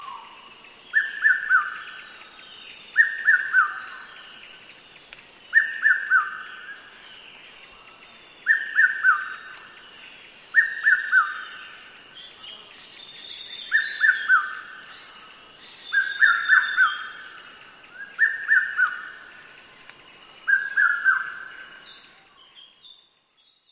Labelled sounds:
Red-chested Cuckoo (Cuculus solitarius)
- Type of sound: song
- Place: Parc National de la Forêt de Taï, Ivory Coast
- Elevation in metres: 130
- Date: 2018-04-16 07:30
- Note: In primary forest